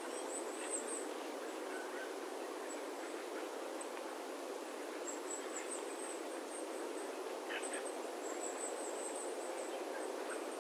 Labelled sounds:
Goldcrest (Regulus regulus)
- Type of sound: call